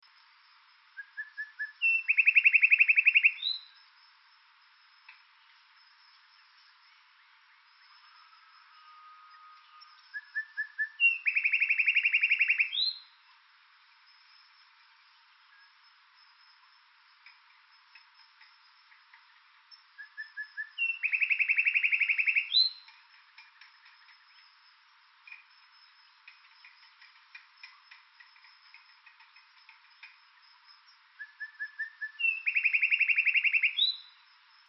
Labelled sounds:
Banded Wren (Thryophilus pleurostictus)
- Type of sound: song
- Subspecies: nisorius
- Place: Rancho Tierra Colorada, Mexico
- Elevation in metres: 800
- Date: 2021-09-21 07:30